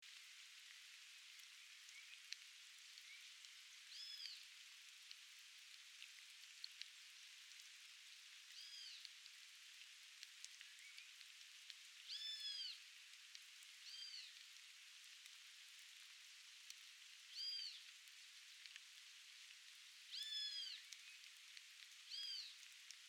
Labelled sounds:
Great Kiskadee (Pitangus sulphuratus)
- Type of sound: call
- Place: Jardim Botanico, Rio de Janeiro, Brazil
- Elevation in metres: 20
- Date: 2016-11-04 16:00